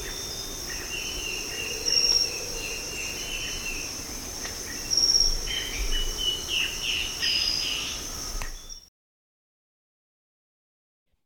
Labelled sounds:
Black-headed Antbird (Percnostola rufifrons)